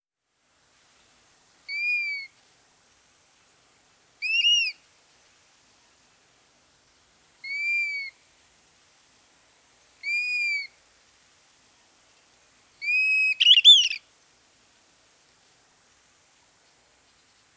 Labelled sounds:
Dusky-capped Flycatcher (Myiarchus tuberculifer)
- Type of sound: song
- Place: Madera Canyon area, AZ, United States
- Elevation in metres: 1500
- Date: 2022-05-03 19:09